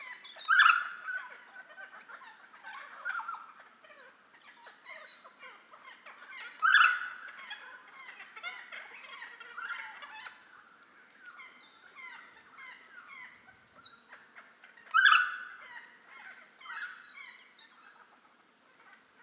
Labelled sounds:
Noisy Friarbird (Philemon corniculatus)
- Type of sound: call